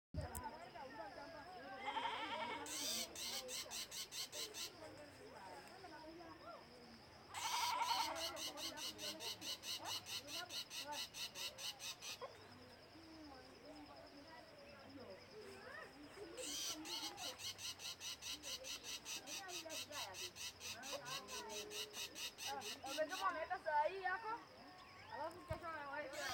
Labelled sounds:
Spotted Palm Thrush (Cichladusa guttata)
- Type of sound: call
- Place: kwakilusu, oloitoktok, Kenya
- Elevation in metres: 1400
- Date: 2020-05-12 17:53
- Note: a single bird seen between combretum leaves